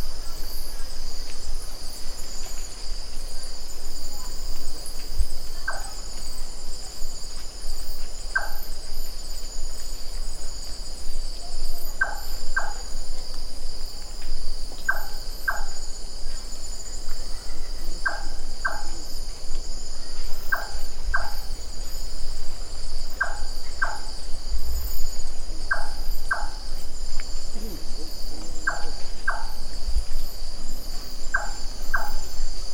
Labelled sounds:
Large-tailed Nightjar (Caprimulgus macrurus)
- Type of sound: call